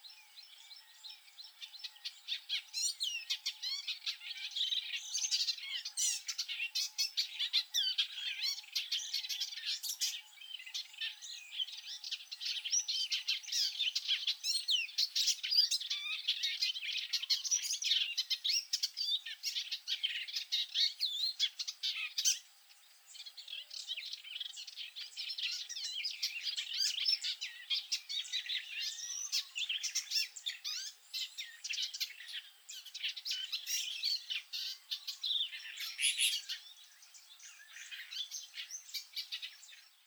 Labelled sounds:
Western Olivaceous Warbler (Iduna opaca)
- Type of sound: song